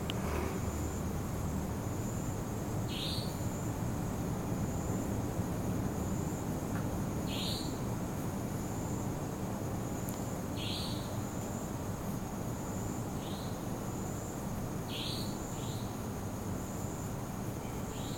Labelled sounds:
Savanna Nightjar (Caprimulgus affinis)
- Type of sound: call
- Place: Sanur Bali, Indonesia
- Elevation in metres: 2
- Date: 2016-09-07 04:30